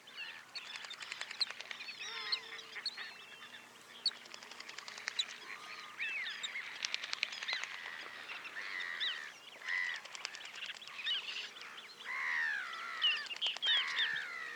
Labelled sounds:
Little Stint (Calidris minuta)
- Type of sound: flight call
- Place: Durgun, Khovd, Mongolia
- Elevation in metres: 1200
- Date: 2022-09-03 09:00